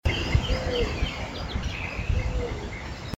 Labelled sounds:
Ochre-bellied Dove (Leptotila ochraceiventris)
- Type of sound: call
- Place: El Porongo - RVS Laquipampa, Peru
- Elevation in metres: 2100
- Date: 2010-11-12 7:20